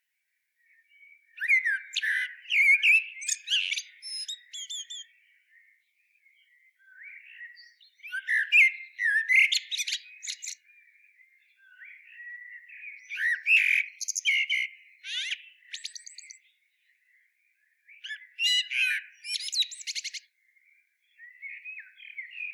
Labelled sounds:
Common Blackbird (Turdus merula)
- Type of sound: song